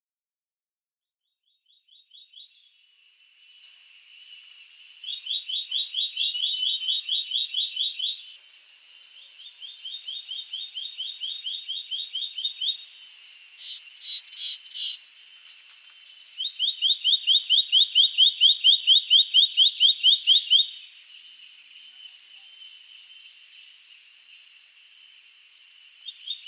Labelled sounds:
Scrub Greenlet (Hylophilus flavipes)
- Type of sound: song
- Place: Reserva Natural la Primavera, Ibagué, Tolima, Colombia
- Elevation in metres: 1100
- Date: 2017-06-09 12:14